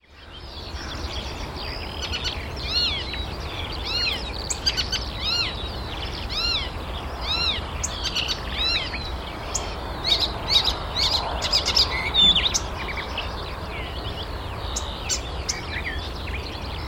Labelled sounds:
Icterine Warbler (Hippolais icterina)
- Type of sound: song
- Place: Berlin, Berlin, Germany
- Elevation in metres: 70
- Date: 2010-05-12 00:00